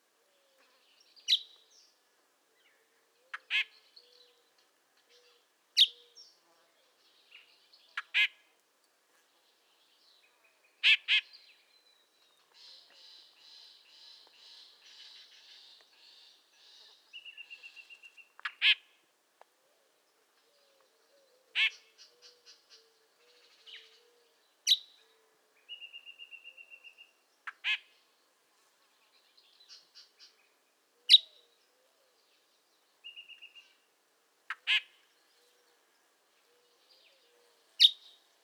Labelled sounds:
Yellow-breasted Chat (Icteria virens)
- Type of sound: song